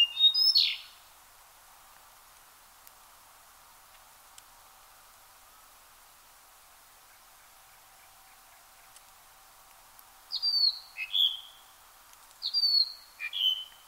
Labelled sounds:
Blyth's Reed Warbler (Acrocephalus dumetorum)